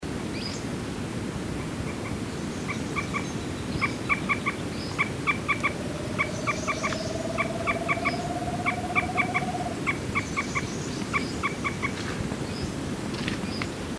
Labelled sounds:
Blackish Tapaculo (Scytalopus latrans)
- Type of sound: song
- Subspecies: subcinereus
- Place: Azuay: 5.5 km SW Molleturo, Ecuador
- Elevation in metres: 3250
- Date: 1991-03-03 07:10